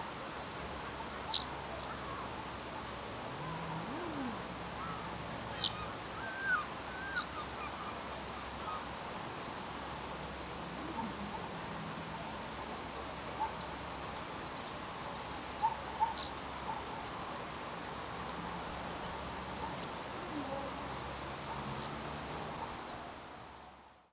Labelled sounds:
Western Yellow Wagtail (Motacilla flava)
- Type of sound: call